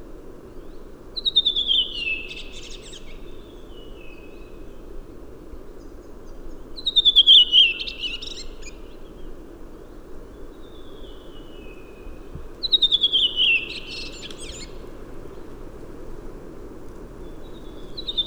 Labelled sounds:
Redwing (Turdus iliacus)